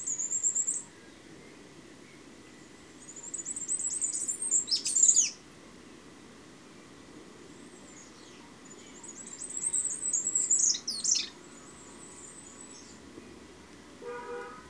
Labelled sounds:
Goldcrest (Regulus regulus)
- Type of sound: song